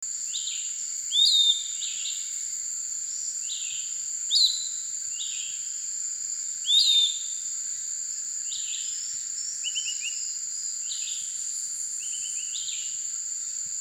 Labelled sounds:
Piratic Flycatcher (Legatus leucophaius)
- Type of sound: song
- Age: adult
- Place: Porto Seguro, Bahia, Brazil
- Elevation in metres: 80
- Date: 2019-10-10 06:00
- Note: FCF 2788